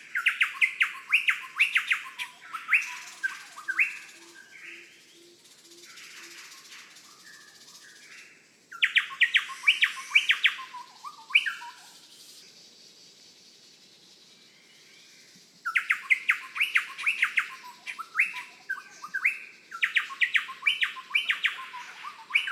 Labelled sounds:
Chowchilla (Orthonyx spaldingii)
- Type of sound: song